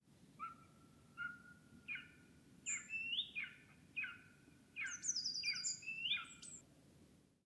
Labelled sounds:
Golden Eagle (Aquila chrysaetos)
- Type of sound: call
- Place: Vindeln, Vindeln Municipality, Västerbottens län, Sweden
- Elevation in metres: 170
- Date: 2019-03-01 07:00